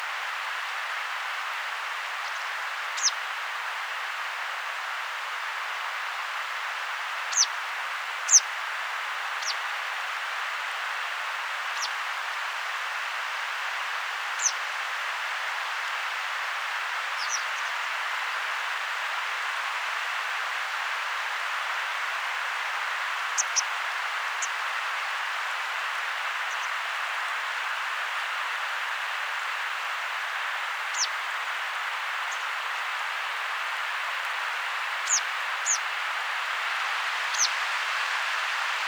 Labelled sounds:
Citrine Wagtail (Motacilla citreola)
- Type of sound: call
- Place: Nainital (near Mailani Range), Kumaon Division, Uttarakhand, India
- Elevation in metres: 400
- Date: 2023-02-13 12:15